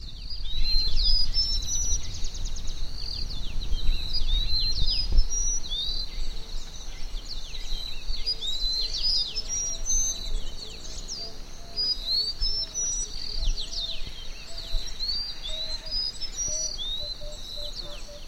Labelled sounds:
Southern Citril (Crithagra hyposticta)
- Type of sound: Song
- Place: Namizimu Forest Reserve, Mangochi District, Malawi
- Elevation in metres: 1029
- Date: 2011-02-16 05:30
- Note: Singing from top of bare tree in a riparian area in miombo woodland. Natural song